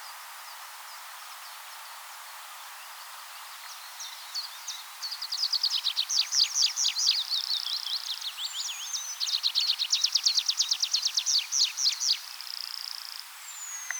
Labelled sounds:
Tree Pipit (Anthus trivialis)
- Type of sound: song